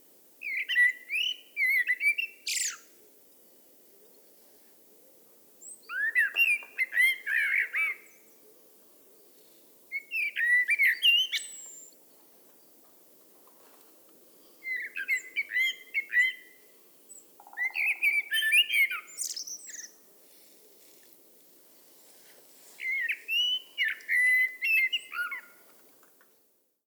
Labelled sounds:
Common Blackbird (Turdus merula)
- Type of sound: song